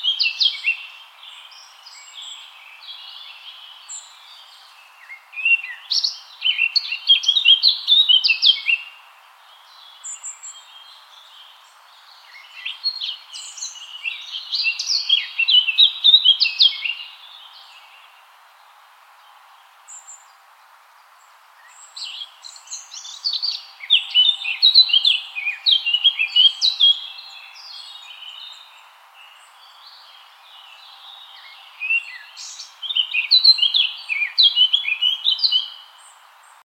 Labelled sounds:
Eurasian Blackcap (Sylvia atricapilla)
- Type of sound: song